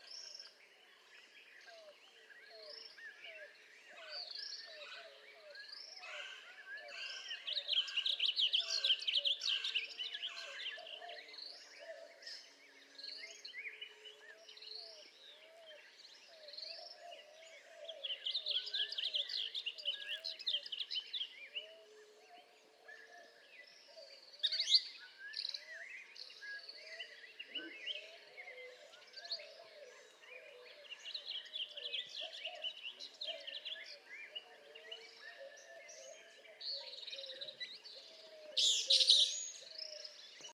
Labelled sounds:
Thick-billed Kingbird (Tyrannus crassirostris)
- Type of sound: call